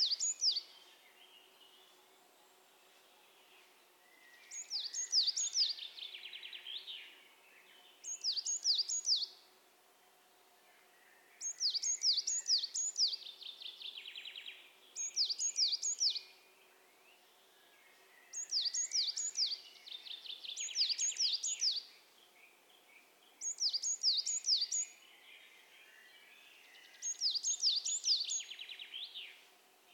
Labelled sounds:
Coal Tit (Periparus ater)
- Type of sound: song